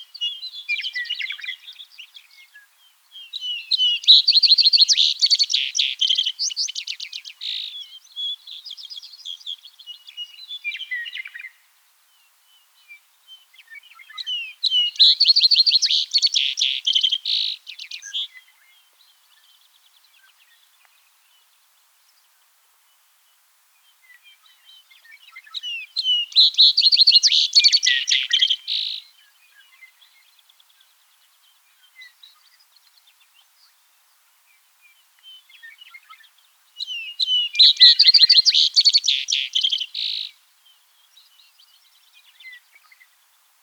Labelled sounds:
Vesper Sparrow (Pooecetes gramineus)
- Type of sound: song